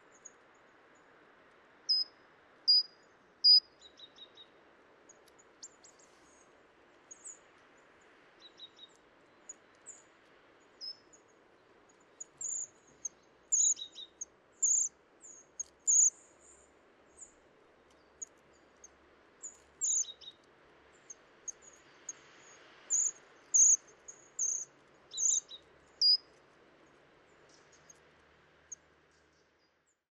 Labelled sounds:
Short-toed Treecreeper (Certhia brachydactyla)
- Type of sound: call